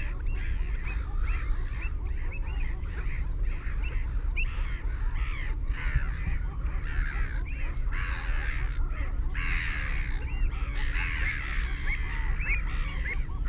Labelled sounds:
Black-headed Gull (Chroicocephalus ridibundus)
- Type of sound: call